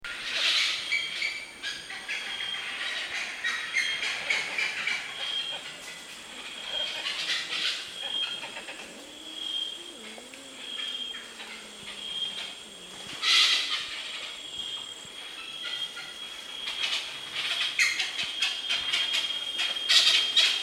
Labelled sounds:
Dark-winged Trumpeter (Psophia viridis)
- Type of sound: alarm call
- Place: Cristalino Jungle Lodge, MT, Brazil
- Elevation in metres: 260
- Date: 2013-09-16 09:30
- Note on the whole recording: Two large groups engaging in a territorial dispute at an ant swarm in tall terra firme forest